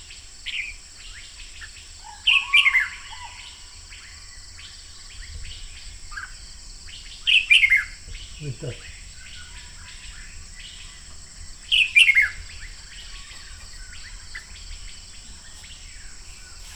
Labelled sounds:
Red-whiskered Bulbul (Pycnonotus jocosus)
- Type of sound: song